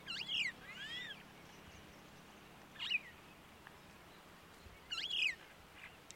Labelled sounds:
Bronze-tailed Starling (Lamprotornis chalcurus)
- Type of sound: song
- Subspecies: chalcurus
- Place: Karfiguela, Comoé, Burkina Faso
- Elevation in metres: 280
- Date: 2017-07-02 10:00
- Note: About 10 birds on a tree in an agricultural plain